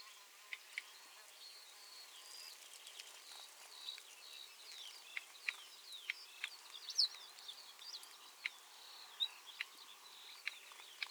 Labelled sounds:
Bluethroat (Luscinia svecica)